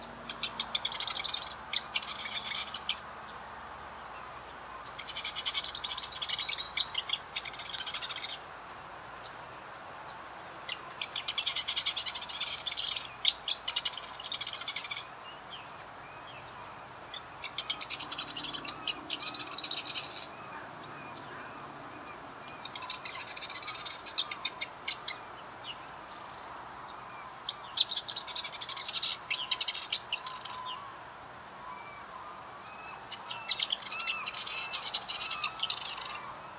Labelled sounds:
Marsh Wren (Cistothorus palustris)
- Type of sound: song
- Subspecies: browningi
- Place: Kai Tai Lagoon, Port Townsend, Jefferson County, Washington, United States
- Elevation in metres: 0
- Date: 2020-08-18 07:30